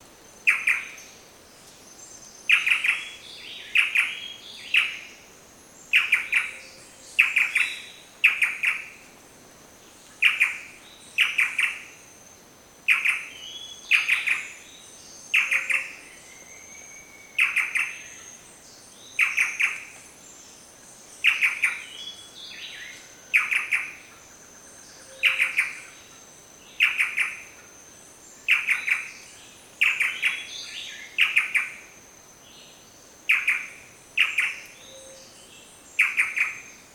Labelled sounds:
Blue-backed Manakin (Chiroxiphia pareola)
- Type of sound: call
- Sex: male
- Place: Main Ridge Forest, Trinidad & Tobago
- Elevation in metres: 500
- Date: 2013-05-07 11:00
- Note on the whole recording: calls 2 males at lek